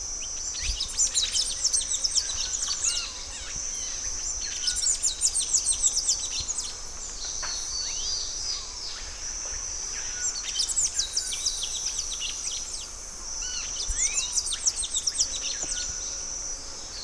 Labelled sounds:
Palm Tanager (Thraupis palmarum)
- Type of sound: song
- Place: Caracaraí, Roraima, Brazil
- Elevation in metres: 100
- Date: 2016-01-22 09:00